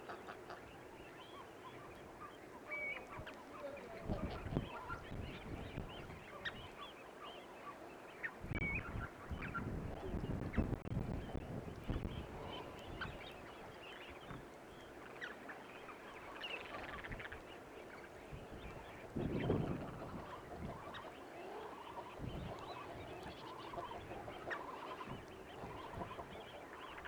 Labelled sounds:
Dunlin (Calidris alpina)